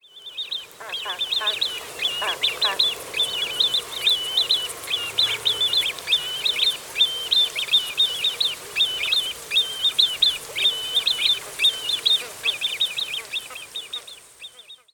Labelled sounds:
Great Crested Grebe (Podiceps cristatus)
- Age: juvenile
- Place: Illmitz, Neusiedl am See District, Burgenland, Austria
- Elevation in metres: 110
- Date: 2013-08-03 13:30